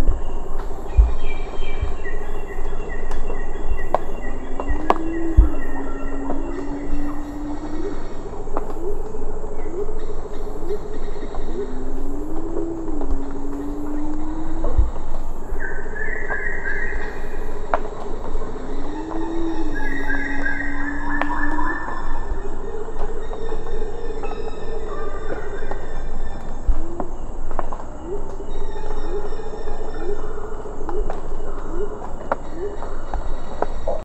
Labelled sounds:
Cinnamon Ground Dove (Gallicolumba rufigula)
- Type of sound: song